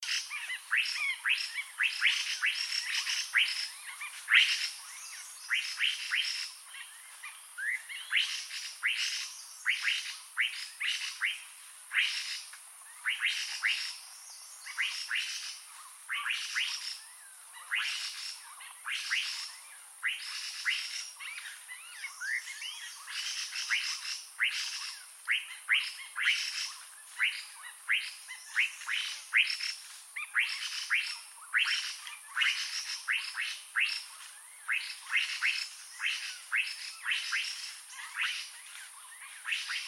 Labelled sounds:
Coral-billed Scimitar Babbler (Pomatorhinus ferruginosus)
- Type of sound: call
- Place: Mae Wong, Kumpangpet, Thailand
- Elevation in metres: 1300
- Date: 2015-02-14 11:00